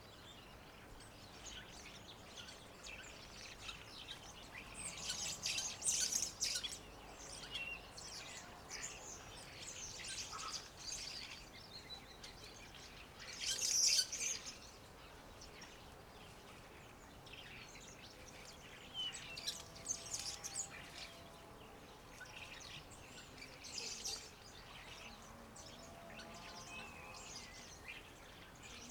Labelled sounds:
Common Starling (Sturnus vulgaris)
- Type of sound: call